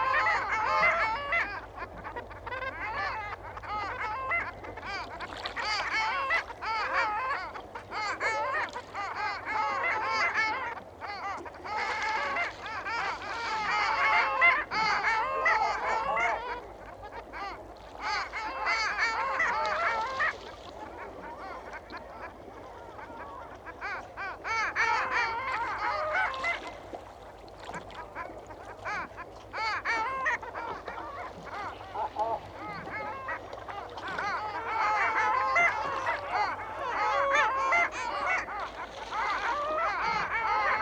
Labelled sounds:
Long-tailed Duck (Clangula hyemalis)
- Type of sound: song